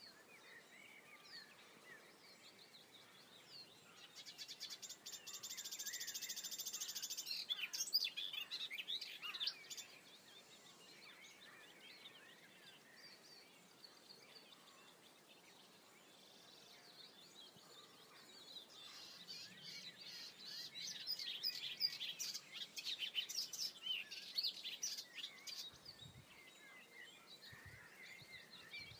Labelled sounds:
Melodious Warbler (Hippolais polyglotta)
- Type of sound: song